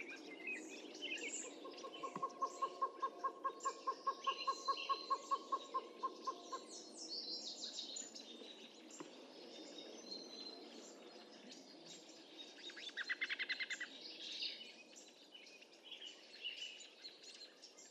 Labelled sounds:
Greater Roadrunner (Geococcyx californianus)
- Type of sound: female song